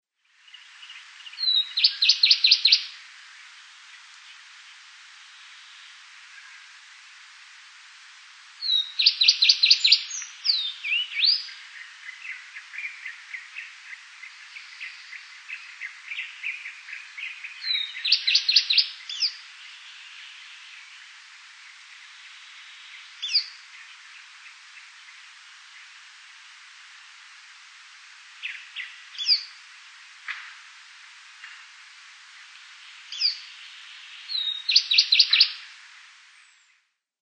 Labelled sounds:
Cinnamon Bracken Warbler (Bradypterus cinnamomeus)
- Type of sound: call, song
- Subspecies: cinnamomeus
- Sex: female, male
- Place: Gatwamba Forest, Kenya
- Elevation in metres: 2300
- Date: 2012-02-02 9:00
- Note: Male song, answered by females whistled series of five sharp notes immediately after second repetition. Also some of the typical nasal call notes